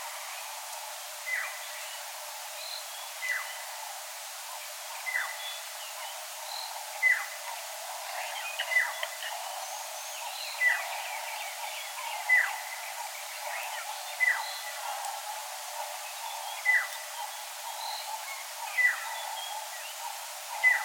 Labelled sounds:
Grey-headed Bushshrike (Malaconotus blanchoti)
- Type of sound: call